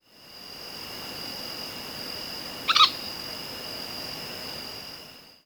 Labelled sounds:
Common Moorhen (Gallinula chloropus)
- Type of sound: call
- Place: Marjal dels Moros (Sagunt), Valencia, Comunidad Valenciana, Spain
- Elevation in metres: 0
- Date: 2020-06-18 01:37